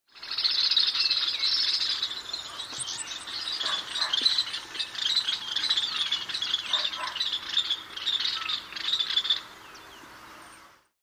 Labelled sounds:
Bogota Rail (Rallus semiplumbeus)
- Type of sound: song
- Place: Guasca wetlands, Cundinamarca, Colombia
- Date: 2021-11-27 07:00